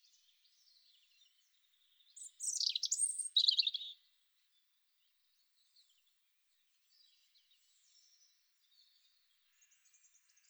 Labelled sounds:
European Robin (Erithacus rubecula)
- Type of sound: dawn song